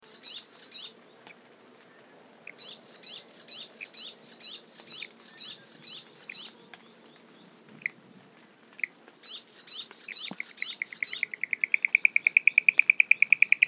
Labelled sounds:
Japanese Tit (Parus minor)
- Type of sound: song
- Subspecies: nigriloris
- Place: Ishigaki, Okinawa Prefecture, Japan
- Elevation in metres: 90
- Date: 2013-06-12 07:09
- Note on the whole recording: This very distinctive tit should probably be split from Japanese Tit. Same bird or with the bird on XC156236